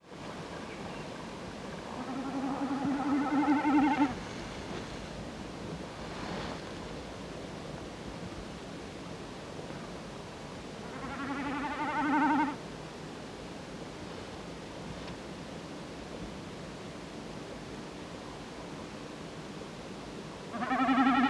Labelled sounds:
Common Snipe (Gallinago gallinago)
- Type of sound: bleating, display flight
- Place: Väänikvere, Tartu Parish, Tartu maakond, Estonia
- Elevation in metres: 60
- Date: 2019-05-08 22:40